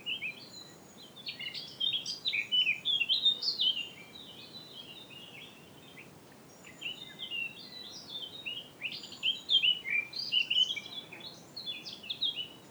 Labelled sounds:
Eurasian Blackcap (Sylvia atricapilla)
- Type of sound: song